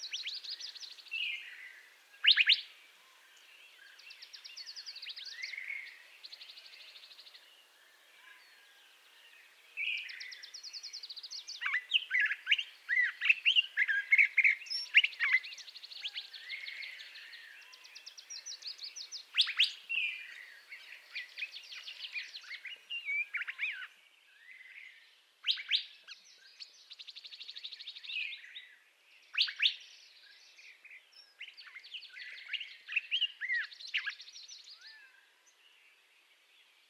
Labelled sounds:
Curve-billed Thrasher (Toxostoma curvirostre)